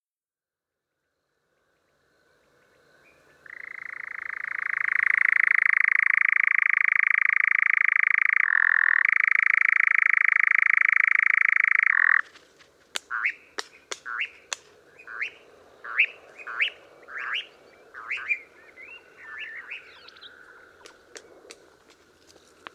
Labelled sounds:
European Nightjar (Caprimulgus europaeus)
- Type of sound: song
- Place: Garrigues (near Arbeca), Lleida, Catalunya, Spain
- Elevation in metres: 360
- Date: 2020-05-19 19:00